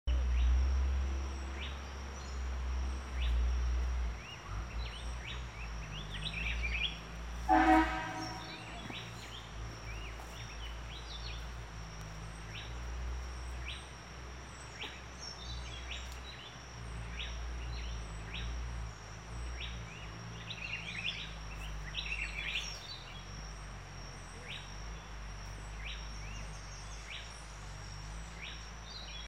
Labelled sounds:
Grey-breasted Wood Wren (Henicorhina leucophrys)
- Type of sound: song
- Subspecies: bangsi
- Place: Below RNA El Dorado, Sierra de Santa Marta, Magdalena, Colombia
- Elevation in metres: 1800
- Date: 2017-03-27 06:30